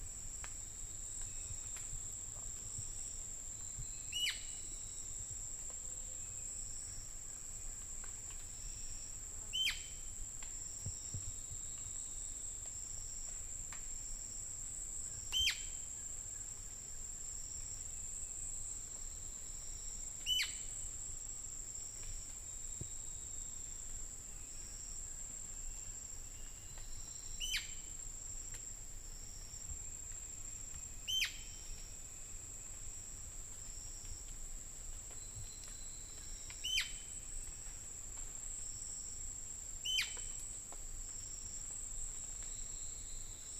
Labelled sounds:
Amazonian Royal Flycatcher (Onychorhynchus coronatus)
- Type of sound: call
- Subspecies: coronatus
- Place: Grand-Santi, saut Mankaba, French Guiana
- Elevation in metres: 70
- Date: 2021-07-11 18:00